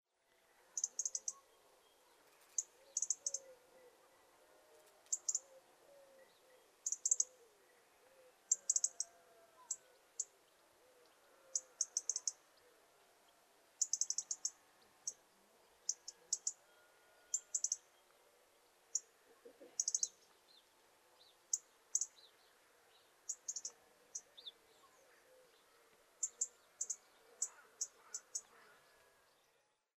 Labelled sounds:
European Robin (Erithacus rubecula)
- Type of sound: call
- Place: Slapton Ley, Devon, United Kingdom
- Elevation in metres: 10
- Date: 2016-07-28 08:00
- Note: habitat: shrubs